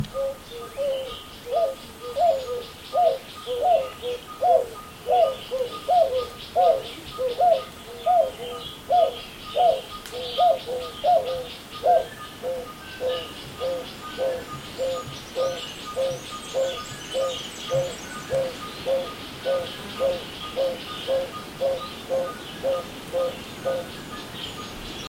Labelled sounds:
Narina Trogon (Apaloderma narina)
- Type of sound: call
- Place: Port Alfred (near Bathurst), Western District, Eastern Cape, South Africa
- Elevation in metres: 70
- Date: 2014-11-14 08:30
- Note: At least 3 birds seen calling from palm trees beside a stream